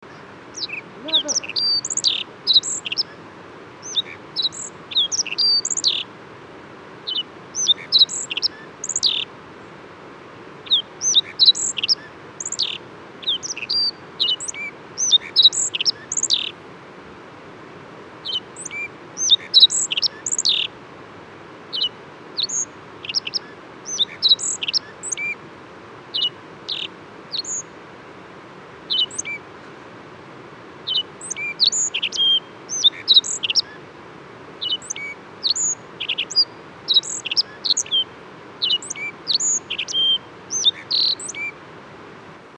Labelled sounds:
Black-faced Bunting (Emberiza spodocephala)
- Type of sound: song
- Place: Kabansky District, Buryatia, Russian Federation
- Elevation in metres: 950
- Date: 2001-05-28